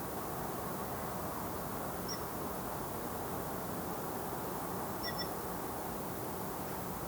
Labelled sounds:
Eurasian Coot (Fulica atra)
- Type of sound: nocturnal flight call
- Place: Amersfoort, Amersfoort, Utrecht, Netherlands
- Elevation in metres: 30
- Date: 2022-05-18 00:05